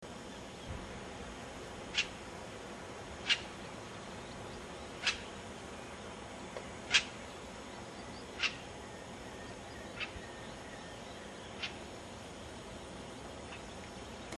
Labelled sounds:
Ringed Kingfisher (Megaceryle torquata)
- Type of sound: flight call
- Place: Minas, Uruguay
- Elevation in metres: 00
- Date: 2006-11-04 9:40